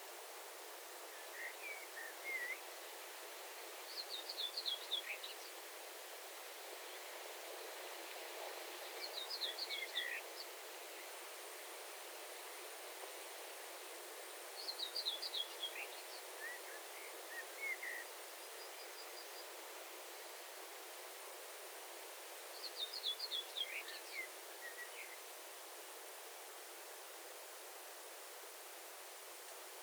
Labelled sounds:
Common Whitethroat (Curruca communis)